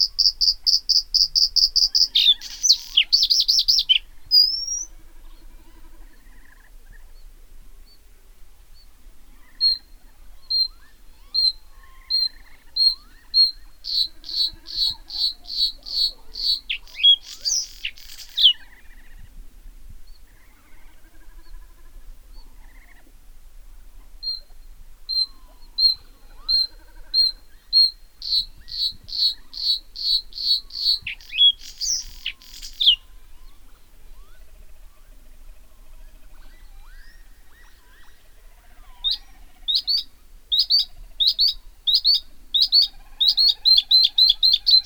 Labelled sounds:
Bluethroat (Luscinia svecica)
- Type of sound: song